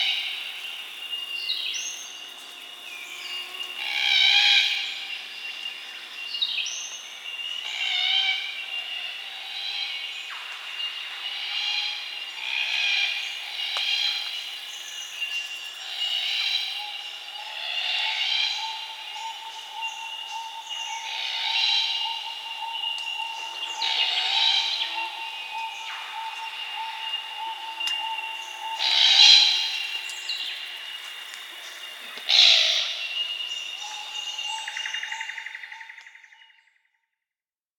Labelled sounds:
Glossy Black Cockatoo (Calyptorhynchus lathami)
- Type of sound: call